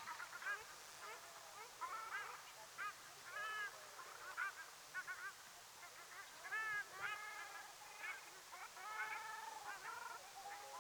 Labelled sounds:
Ruddy Shelduck (Tadorna ferruginea)